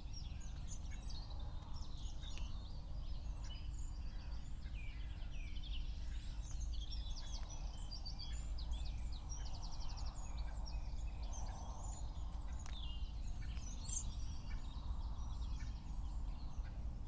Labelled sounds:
European Robin (Erithacus rubecula)
- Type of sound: song